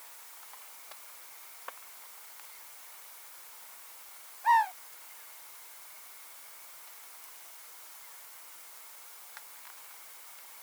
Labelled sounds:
Long-whiskered Owlet (Xenoglaux loweryi)
- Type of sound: song